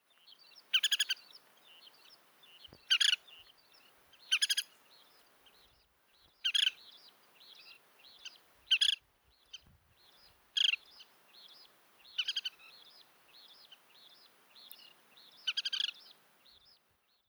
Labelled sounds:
Oriental Pratincole (Glareola maldivarum)
- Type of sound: call
- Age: adult
- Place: That Luang Tai, Vientiane Prefecture, Laos
- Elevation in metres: 170
- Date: 2020-04-10 07:45
- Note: An adult calling in flight (alarm call?), near small active colony